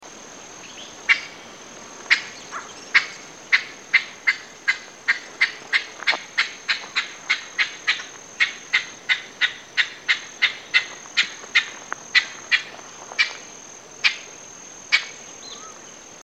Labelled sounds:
Fasciated Wren (Campylorhynchus fasciatus)
- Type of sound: Song
- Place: Reserva Militar Arenillas, El Oro, Ecuador
- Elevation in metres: 50
- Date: 2010-08-04 7:00